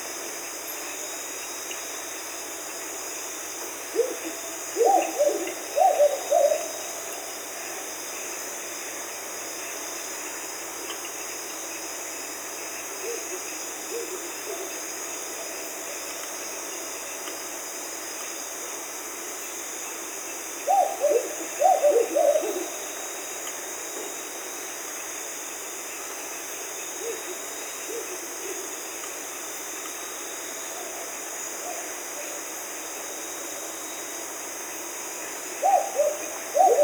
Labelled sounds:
African Wood Owl (Strix woodfordii)